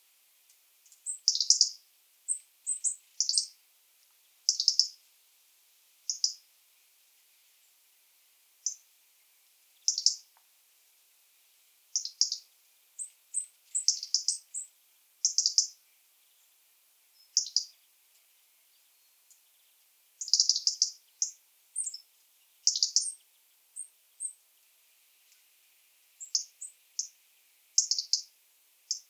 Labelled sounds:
European Robin (Erithacus rubecula)
- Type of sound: call